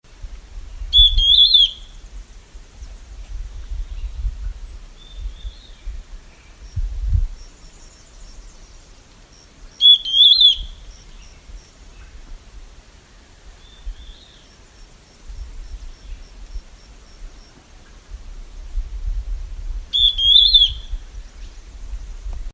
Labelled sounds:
Stripe-backed Antbird (Myrmorchilus strigilatus)
- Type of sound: song
- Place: Parque Nacional Chaco, Chaco, Argentina
- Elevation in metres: 80
- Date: 2016-11-18 12:00
- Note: Heard singing a bit far away along road through wet Chaco Quebrachal forest. Called in closer to about 3m with playback. Bird then continued to countersing with a distant bird from the dense shrubs along the road. Amplified with Audacity